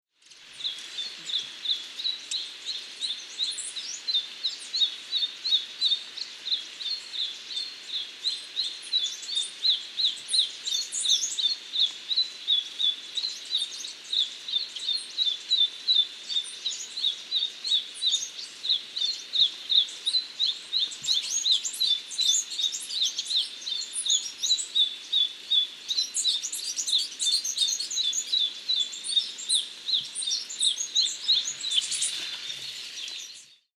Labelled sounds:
Mountain Thrush (Turdus plebejus)
- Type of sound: song
- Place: Mirador de Quetzales, km70 Cerro de la Muerte, San José, Costa Rica
- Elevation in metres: 2750
- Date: 2010-03-17 16:30